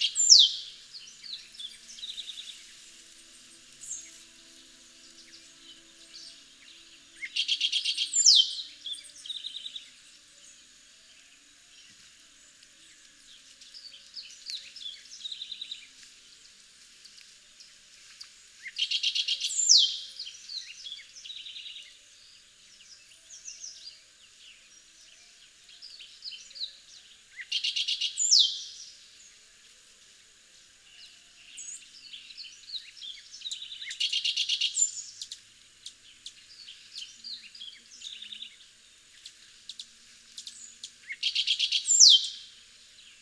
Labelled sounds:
Spotted Towhee (Pipilo maculatus)
- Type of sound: song